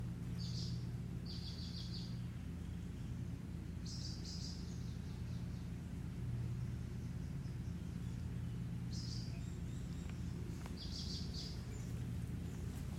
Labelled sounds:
Red-headed Myzomela (Myzomela erythrocephala)
- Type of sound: call
- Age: adult
- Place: Buffalo Creek, City of Darwin, Northern Territory, Australia
- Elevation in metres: 0
- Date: 2023-07-06 10:00
- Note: A bird calling repeatedly from mangroves near the boat ramp